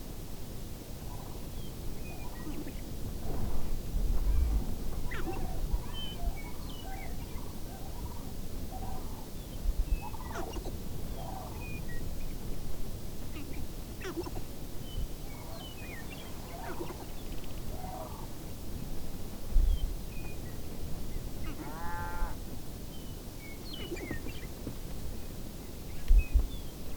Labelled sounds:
Sharp-tailed Grouse (Tympanuchus phasianellus)